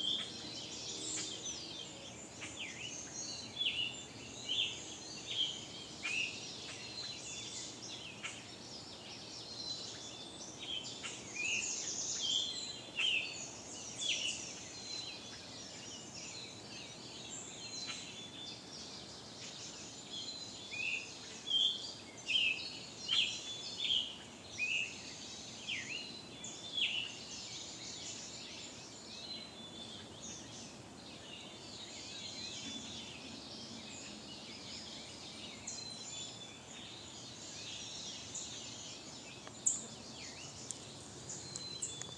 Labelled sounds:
Scarlet Tanager (Piranga olivacea)